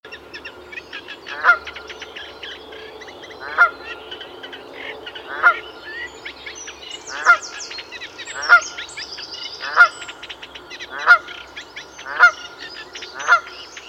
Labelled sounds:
Canada Goose (Branta canadensis)
- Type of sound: alarm call
- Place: Geel, Antwerpen, Vlaanderen, Belgium
- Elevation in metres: 20
- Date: 2020-05-02 21:00